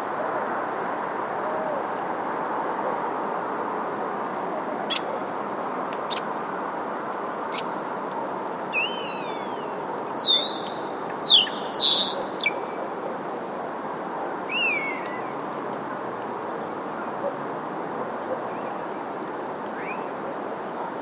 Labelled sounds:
Spotless Starling (Sturnus unicolor)
- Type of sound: song